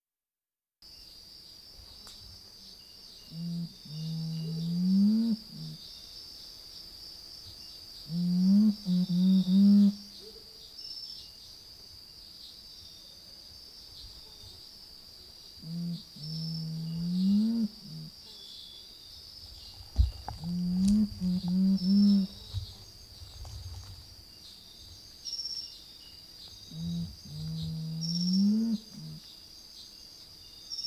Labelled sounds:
Crestless Curassow (Mitu tomentosum)
- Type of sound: song
- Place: PNN Chiribiquete, Solano, Caquetá, Colombia
- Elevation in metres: 350
- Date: 2000-01-01